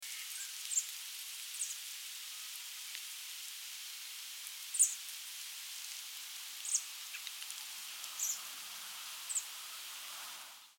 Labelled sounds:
American Robin (Turdus migratorius)
- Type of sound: flight call
- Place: Powderhorn Park, Minneapolis, Hennepin, Minnesota, United States
- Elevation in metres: 260
- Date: 2012-10-30 14:00